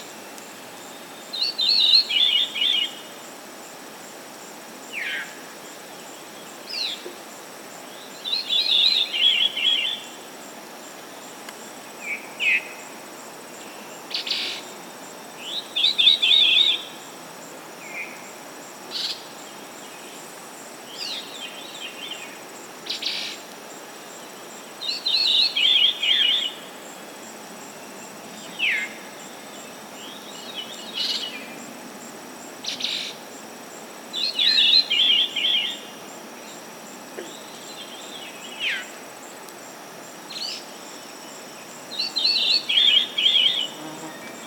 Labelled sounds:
Veery (Catharus fuscescens)